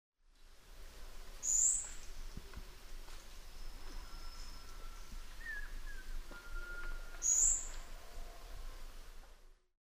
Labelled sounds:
Eye-ringed Flatbill (Rhynchocyclus brevirostris)
- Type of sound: call
- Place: PN Yaxhá, Petén, Guatemala
- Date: 2024-02-20 16:00